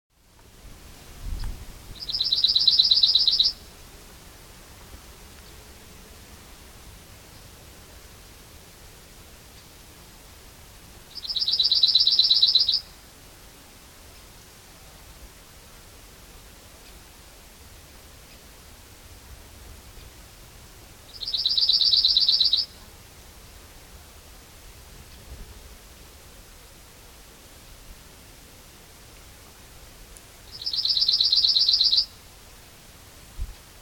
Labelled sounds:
Cirl Bunting (Emberiza cirlus)
- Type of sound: song
- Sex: male
- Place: Kozi moghili, Strelcha, Pazardzhik Province, Bulgaria
- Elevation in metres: 650
- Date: 2015-07-06 19:16
- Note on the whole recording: 2 types of calls, 180 phrases